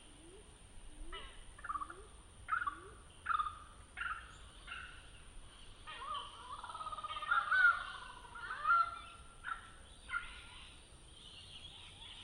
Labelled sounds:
Orange-footed Scrubfowl (Megapodius reinwardt)
- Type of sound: call